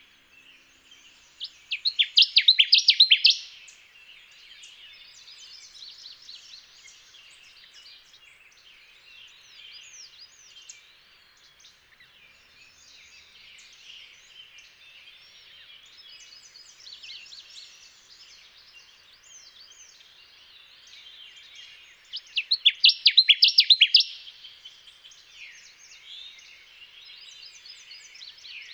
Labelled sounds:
Connecticut Warbler (Oporornis agilis)